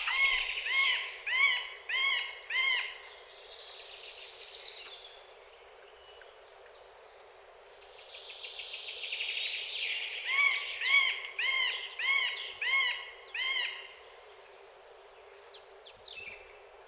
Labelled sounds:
Middle Spotted Woodpecker (Dendrocoptes medius)
- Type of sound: song